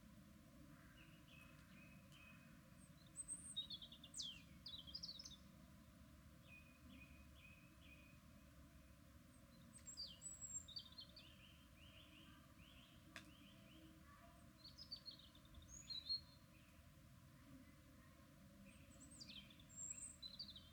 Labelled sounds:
Song Thrush (Turdus philomelos)